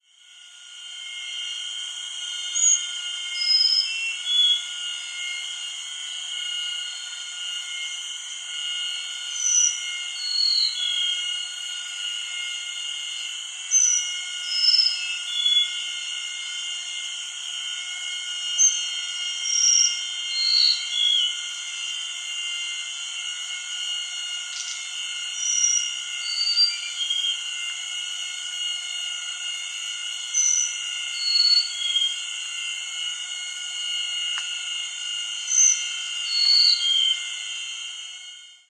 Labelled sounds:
Grey-chested Jungle Flycatcher (Cyornis umbratilis)
- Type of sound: song
- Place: Panti Bird Sanctuary, Johor, Malaysia
- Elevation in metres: 30
- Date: 2019-06-29 10:30